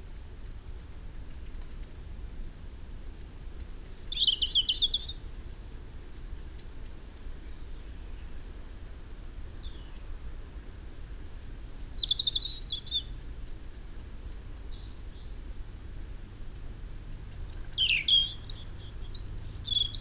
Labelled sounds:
European Robin (Erithacus rubecula)
- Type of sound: song